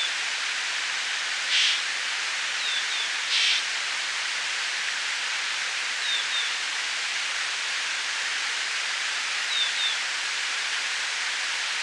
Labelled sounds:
White-collared Jay (Cyanolyca viridicyanus)
- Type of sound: call